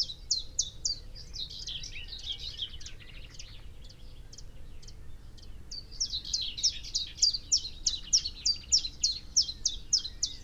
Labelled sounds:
Common Whitethroat (Curruca communis)
- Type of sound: song